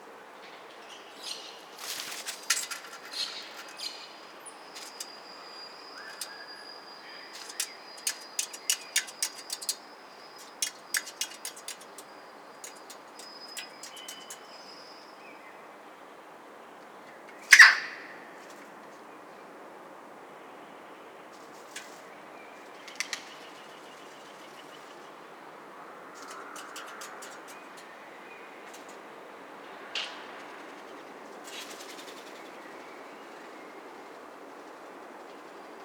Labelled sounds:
Eurasian Magpie (Pica pica)
- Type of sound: alarm call, call
- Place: Versailles, Yvelines, Île-de-France, France
- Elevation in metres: 110
- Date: 2018-05-02 06:30
- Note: walking on a fence